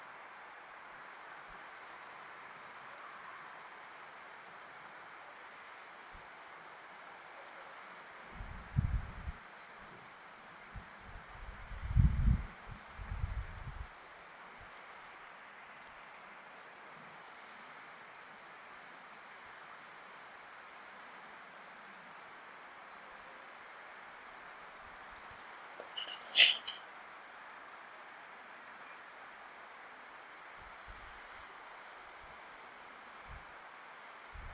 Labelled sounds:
Cirl Bunting (Emberiza cirlus)
- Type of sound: contact call
- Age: juvenile
- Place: Trgoviste (near Trgovište), Pčinja District, Vrazji kamen, Serbia
- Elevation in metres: 800
- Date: 2023-06-11 09:00
- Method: in the hand
- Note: family of juvenile - 5-6 birds. Outside the nest